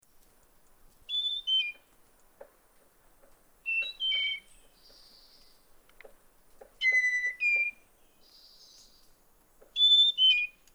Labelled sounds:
Speckled Nightingale-Thrush (Catharus maculatus)
- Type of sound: song
- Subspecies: maculatus
- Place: Milpe, Pichincha, Ecuador
- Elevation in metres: 1100
- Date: 2012-08-25 10:30
- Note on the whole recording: natural vocalization; quiet song from a bird sitting on a fallen log in dense foothill forest. Since all of the notes in this song were also in the louder version the bird gave shortly afterwards I don't think this is true whisper song. Also one call note near the end of the cut